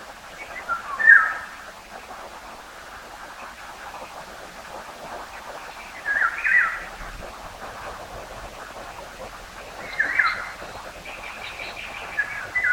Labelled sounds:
Eurasian Golden Oriole (Oriolus oriolus)
- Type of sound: song